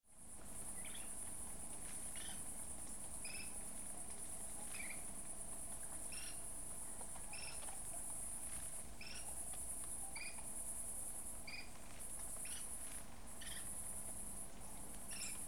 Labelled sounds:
Little Grebe (Tachybaptus ruficollis)
- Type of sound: call
- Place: Akcja Siemianowka Bird Ringing Station (near Siemianowka), Podlaskie Voivodeship, Poland
- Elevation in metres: 150
- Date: 2021-09-12 18:30